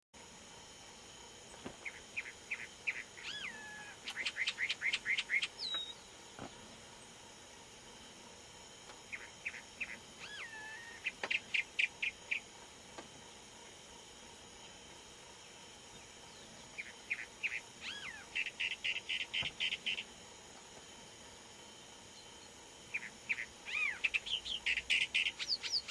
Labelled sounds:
Chalk-browed Mockingbird (Mimus saturninus)
- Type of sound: song
- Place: Arroyo Campanero Chico, Lavalleja, Uruguay
- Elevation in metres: 00
- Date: 2006-09-09 11:31
- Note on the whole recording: The same individual,now imitating Roadside Hawk